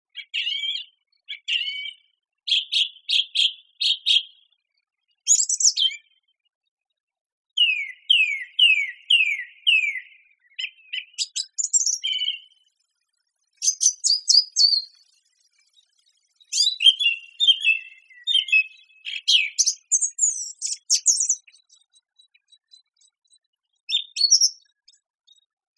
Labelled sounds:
Song Thrush (Turdus philomelos)
- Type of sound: song
- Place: Laarne, East Flanders, Flemish Region, Belgium
- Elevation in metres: 10
- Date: 2006-05-25 07:30
- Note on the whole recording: Broedvogel in de tuin